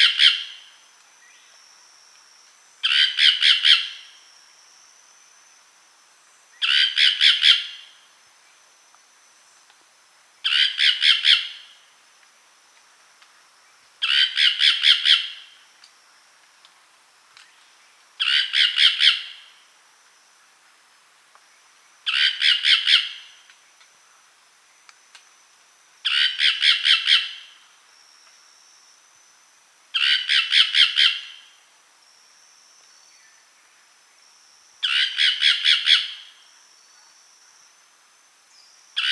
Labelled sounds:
Pernambuco Foliage-gleaner (Automolus lammi)
- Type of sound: song